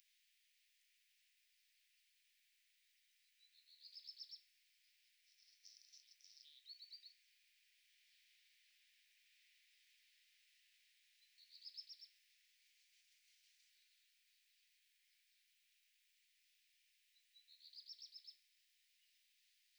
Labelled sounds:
Black Redstart (Phoenicurus ochruros)
- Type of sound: song
- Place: Maresme (near El Masnou), Barcelona, Catalunya, Spain
- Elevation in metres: 40
- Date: 2023-09-25 07:20